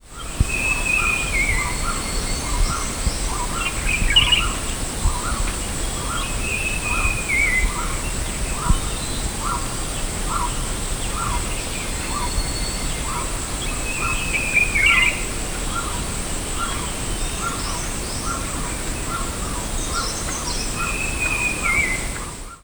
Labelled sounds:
Spectacled Barwing (Actinodura ramsayi)
- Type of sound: song
- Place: Doi Ang Khang, Chiang Mai, Thailand
- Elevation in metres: 1600
- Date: 1991-03-26
- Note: Another unlabeled track from one of my Thailand cassette tapes. Anyone an idea what produced the thrush-like descending tones at 0:00, 0:06, 0:13 & 0:20 ?